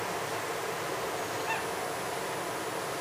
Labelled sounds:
Eurasian Coot (Fulica atra)
- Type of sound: nocturnal flight call
- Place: Montpellier, Hérault, Occitanie, France
- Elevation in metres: 40
- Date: 2023-03-16 02:19